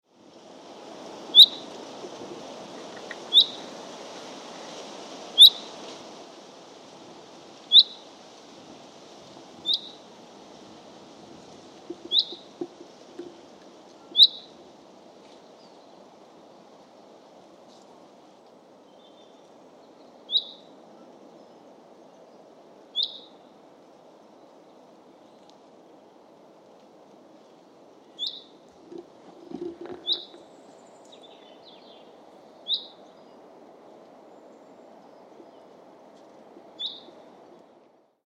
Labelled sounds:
Common Chaffinch (Fringilla coelebs)
- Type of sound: call
- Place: Veiga de Pedramarrada, Carnota, Galicia, Spain
- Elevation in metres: 10
- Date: 2022-03-19 13:30